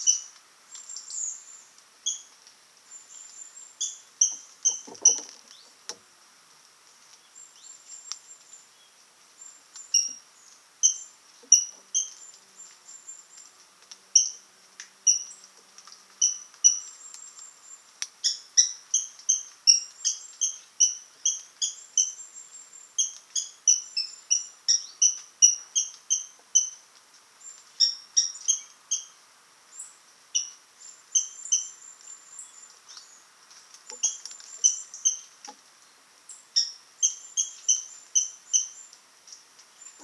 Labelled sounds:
Water Rail (Rallus aquaticus)